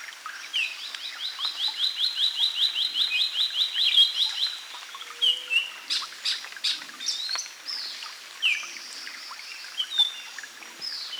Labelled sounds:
Yellow Oriole (Icterus nigrogularis)